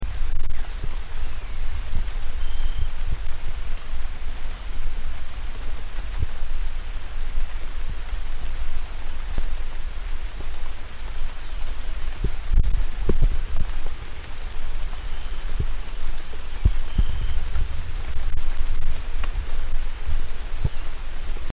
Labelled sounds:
Chestnut-capped Brushfinch (Arremon brunneinucha)
- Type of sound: song
- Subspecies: frontalis
- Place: Wildsumaco, 5km NW Guagua Sumaco, Napo, Ecuador
- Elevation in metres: 1300
- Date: 2008-05-23 8:15